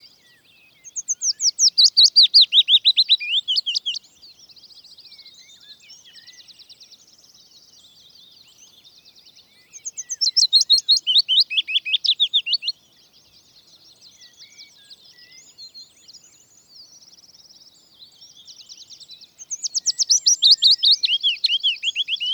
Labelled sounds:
Willow Warbler (Phylloscopus trochilus)
- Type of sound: song
- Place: Kielder Forest, Northumberland, England, United Kingdom
- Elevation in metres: 240
- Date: 2007-05-05 06:30
- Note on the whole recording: song; unmodified recording